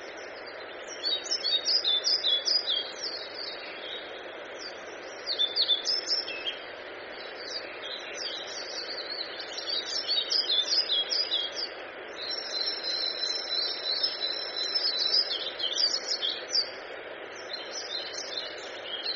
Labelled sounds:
European Pied Flycatcher (Ficedula hypoleuca)
- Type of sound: song